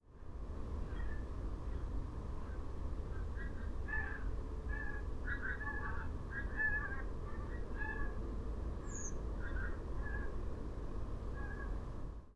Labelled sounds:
Pink-footed Goose (Anser brachyrhynchus)
- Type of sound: flight call
- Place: Norwich, Norfolk, England, United Kingdom
- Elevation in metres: 10
- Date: 2020-11-05 00:00